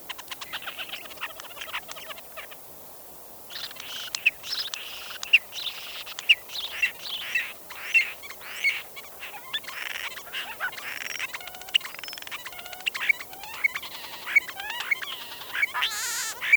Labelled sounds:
Common Starling (Sturnus vulgaris)